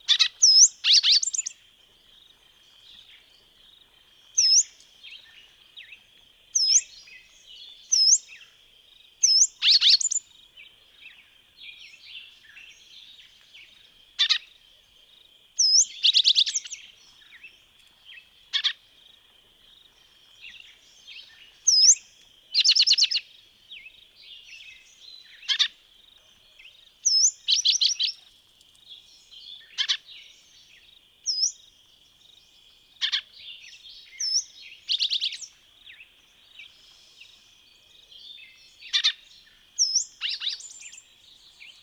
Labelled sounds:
Oaxaca Sparrow (Aimophila notosticta)
- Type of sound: dawn song